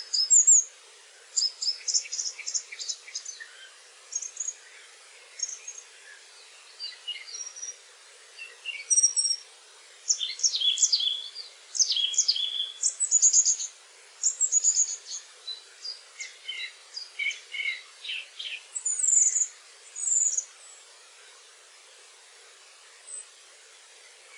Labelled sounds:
Song Thrush (Turdus philomelos)
- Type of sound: song